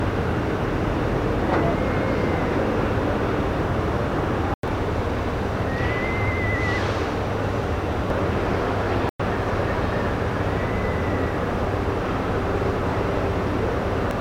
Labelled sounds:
Western Barn Owl (Tyto alba)
- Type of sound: nocturnal flight call
- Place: Plaça Vila VNG - Catalunya, Spain
- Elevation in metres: 20
- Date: 2021-09-27 22:32
- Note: Nocmig in the Catalan Coast